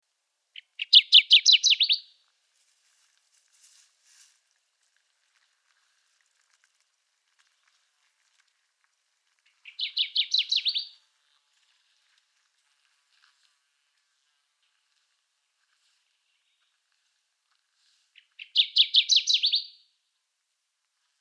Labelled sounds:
Kirtland's Warbler (Setophaga kirtlandii)
- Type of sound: song
- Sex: male
- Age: adult
- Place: Curtis & Kobbs Rd, Michigan, United States
- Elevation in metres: 240
- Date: 2023-05-17 11:08
- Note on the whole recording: probably the same bird as 0740 hours this morning ("no 1")